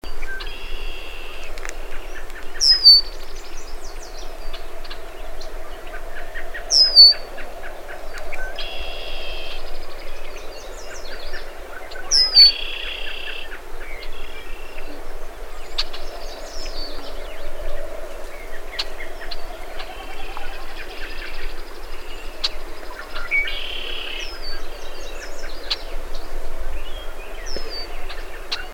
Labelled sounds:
Red-winged Blackbird (Agelaius phoeniceus)
- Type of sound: km south of Fishing Lake, SK call
- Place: Canada
- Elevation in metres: 3
- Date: 2013-06-04 20:46